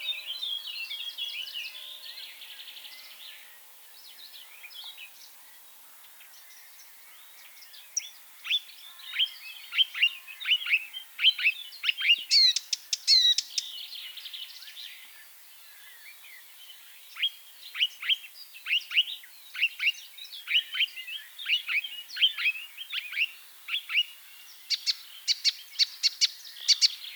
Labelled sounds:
Marsh Warbler (Acrocephalus palustris)